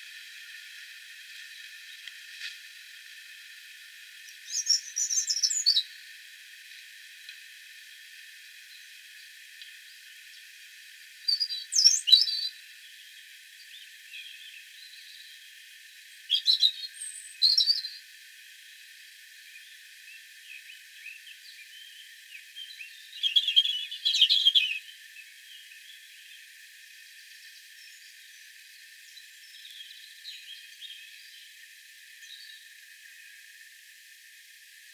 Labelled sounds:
European Robin (Erithacus rubecula)
- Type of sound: song